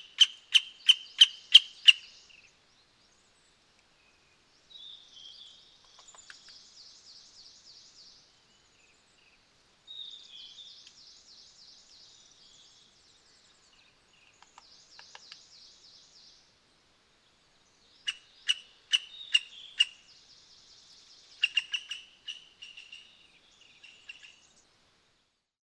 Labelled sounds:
Himalayan Woodpecker (Dendrocopos himalayensis)
- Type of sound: call